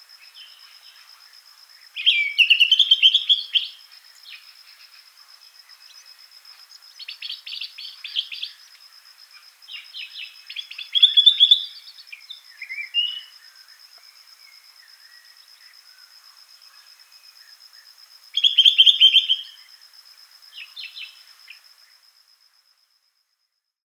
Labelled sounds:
White-browed Scrub Robin (Cercotrichas leucophrys)
- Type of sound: song